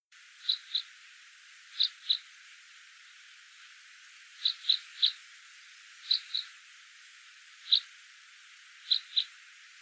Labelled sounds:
Red Crossbill (Loxia curvirostra)
- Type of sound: call
- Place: Leersum, Utrechtse Heuvelrug, Utrecht, Netherlands
- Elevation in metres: 10
- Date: 2013-07-24 13:58